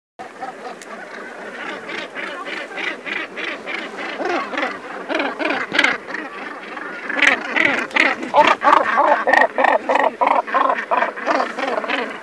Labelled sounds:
Northern Gannet (Morus bassanus)
- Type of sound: call
- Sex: female, male
- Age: adult
- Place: Lummenfelsen, Heligoland, Schleswig-Holstein, Germany
- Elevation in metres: 20
- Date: 2021-06-22 16:23
- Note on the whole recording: recorded near a big breeding colony on the top of the rock, where the big birds are breeding, starting, landing and courtshipping (par exemple 01:11)